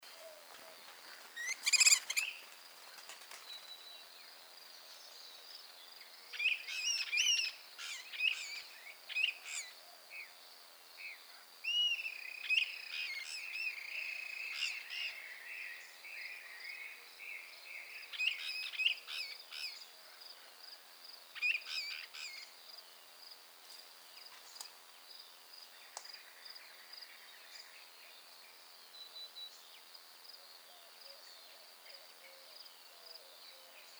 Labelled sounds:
Dusky-capped Flycatcher (Myiarchus tuberculifer)
- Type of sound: call
- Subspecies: olivascens
- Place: Portal, Arizona, United States
- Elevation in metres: 1400
- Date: 2012-06-23 05:55
- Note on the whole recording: interaction calls, involving two birds; 4th recording of these birds on this date